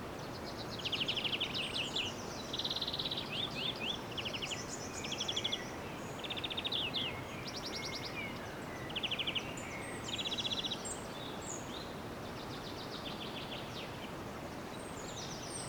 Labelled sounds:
European Greenfinch (Chloris chloris)